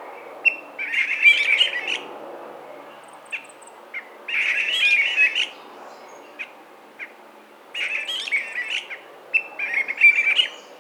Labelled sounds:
Reunion Bulbul (Hypsipetes borbonicus)